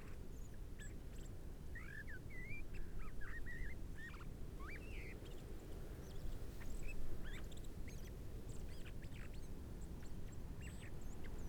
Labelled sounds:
Common Blackbird (Turdus merula)